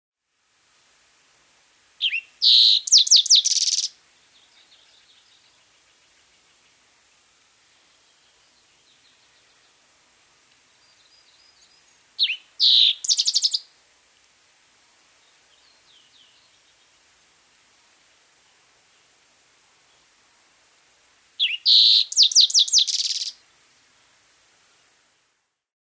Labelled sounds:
Green-tailed Towhee (Pipilo chlorurus)
- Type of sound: song
- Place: Ellis Rd, Amador County, California, United States
- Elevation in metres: 1900
- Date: 2022-05-18 09:09